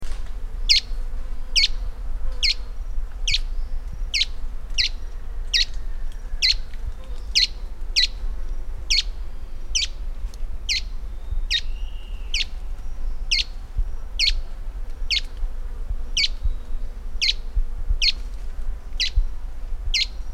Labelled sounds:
Sooty-fronted Spinetail (Synallaxis frontalis)
- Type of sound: call
- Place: Belo Oriente, Belo Oriente, Minas Gerais, Brazil
- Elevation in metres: 260
- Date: 2015-07-18 10:00